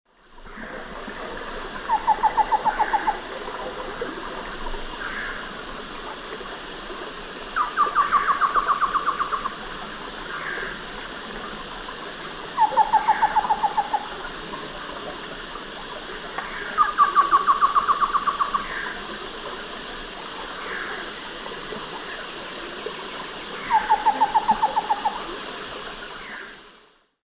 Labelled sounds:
White-lored Antpitta (Hylopezus fulviventris)
- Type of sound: duet
- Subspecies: fulviventris
- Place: Napo: Río Hollín 17 road km NE Archidona, Ecuador
- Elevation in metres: 750